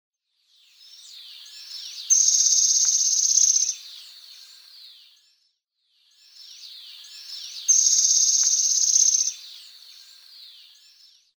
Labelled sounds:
White-sided Flowerpiercer (Diglossa albilatera)
- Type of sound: song
- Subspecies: albilatera
- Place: Napo: 'Cabañas San Isidro', 1-2 km SW Cosanga, Ecuador
- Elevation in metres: 2050